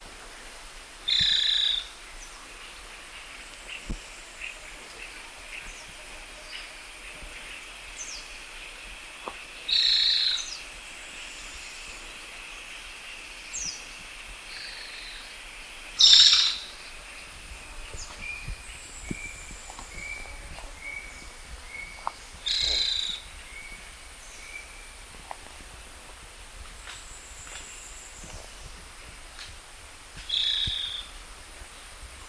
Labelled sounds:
Javan Trogon (Apalharpactes reinwardtii)
- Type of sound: song
- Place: Gunung Halimun NP, West Java, Indonesia
- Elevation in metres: 1300
- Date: 2014-09-28 10:00